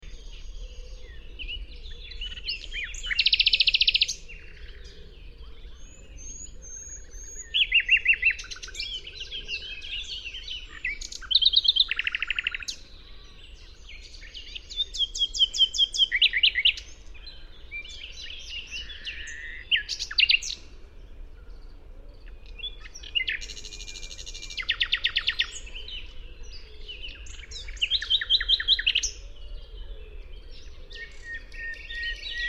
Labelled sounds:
Common Nightingale (Luscinia megarhynchos)
- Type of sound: song
- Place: Joyeux, Ain, Auvergne-Rhône-Alpes, France
- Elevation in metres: 280
- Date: 2019-05-11 06:30